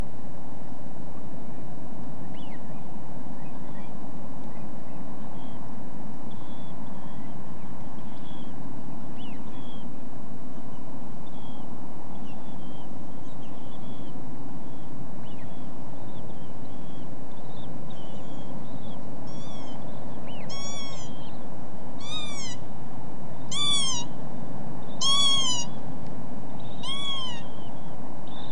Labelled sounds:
Northern Lapwing (Vanellus vanellus)
- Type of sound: nocturnal flight call
- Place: Ballyvoge, Cork, County Cork, Ireland
- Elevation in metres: 50
- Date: 2021-10-31 04:30